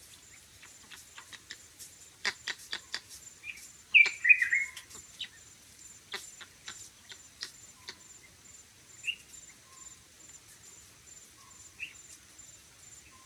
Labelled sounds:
Crested Guineafowl (Guttera pucherani)
- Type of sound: call